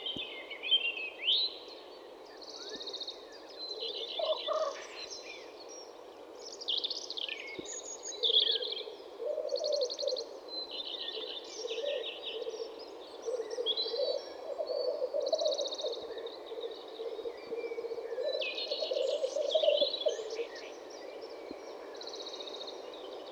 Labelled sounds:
Black Grouse (Lyrurus tetrix)
- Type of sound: song